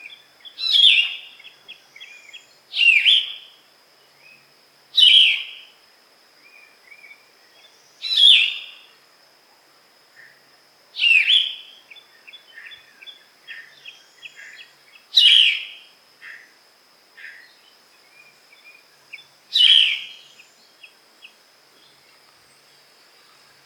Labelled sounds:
Yellow-throated Vireo (Vireo flavifrons)
- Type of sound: song